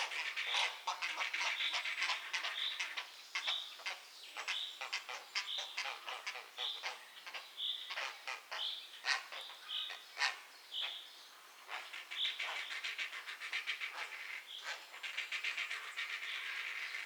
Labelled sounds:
Grey Heron (Ardea cinerea)